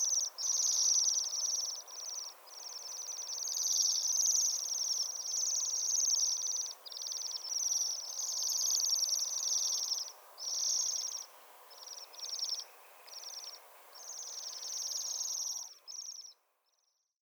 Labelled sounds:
Bohemian Waxwing (Bombycilla garrulus)
- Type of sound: song